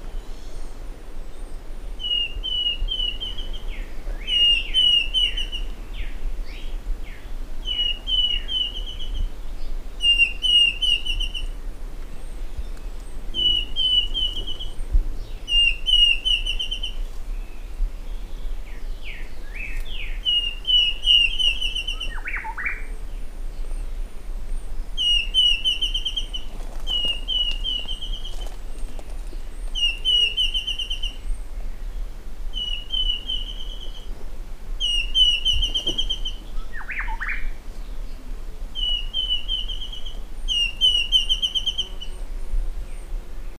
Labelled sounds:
Recurve-billed Bushbird (Clytoctantes alixii)
- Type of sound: song